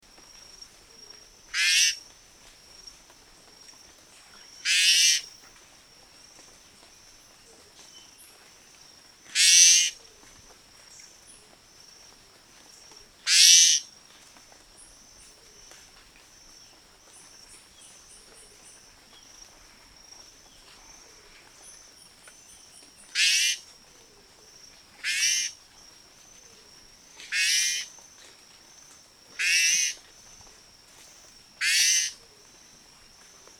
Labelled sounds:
Varied Solitaire (Myadestes coloratus)
- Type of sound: call
- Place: Cerro Pirre, northwestern slope upper camp, Darien, Panama
- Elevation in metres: 1130
- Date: 2013-03-21 08:00
- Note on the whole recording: natural vocalization; calls from a bird apparently alarmed by our presence, while perched in the subcanopy of somewhat stunted ridge top forest. A number of other species came in to investigate us while this bird was calling, so it seems that on Cerro Pirre this species acts as an indicator for threats